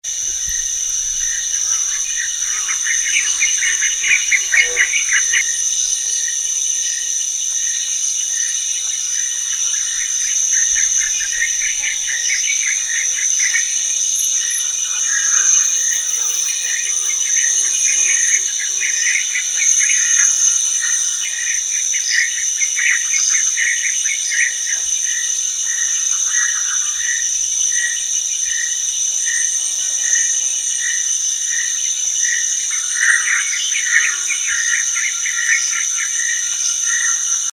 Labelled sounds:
Yellow-casqued Hornbill (Ceratogymna elata)
- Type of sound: Call, call
- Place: Korup National Park, Cameroon
- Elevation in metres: 300
- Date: 2012-03-29